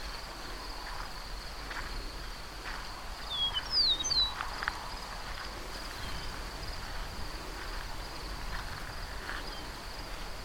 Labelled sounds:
Eastern Meadowlark (Sturnella magna)
- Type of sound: song